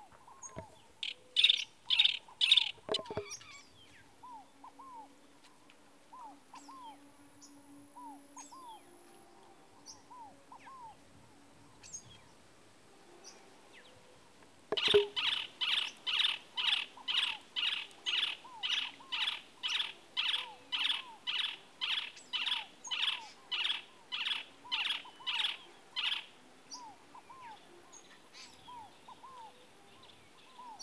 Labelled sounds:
White-bearded Flycatcher (Phelpsia inornata)
- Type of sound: song